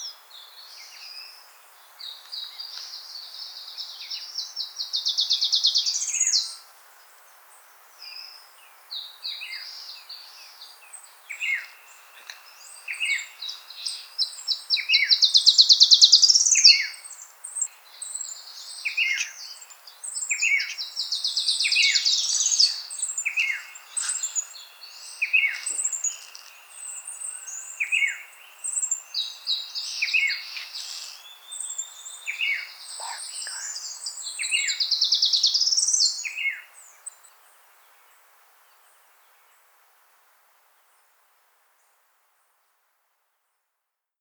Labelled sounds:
Black-crested Warbler (Myiothlypis nigrocristata)
- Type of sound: song